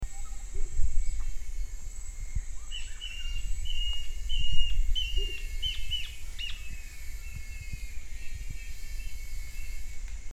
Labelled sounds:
Rufous-tailed Jacamar (Galbula ruficauda)
- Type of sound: song
- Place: El canon del Rio Claro, Antioquia, Colombia
- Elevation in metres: 600
- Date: 2008-02-04 10:40